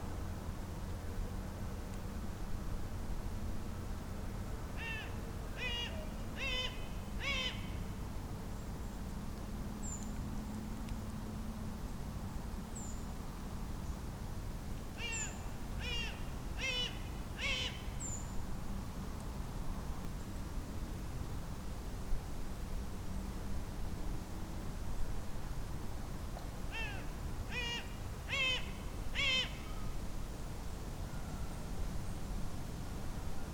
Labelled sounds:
Common Buzzard (Buteo buteo)
- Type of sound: call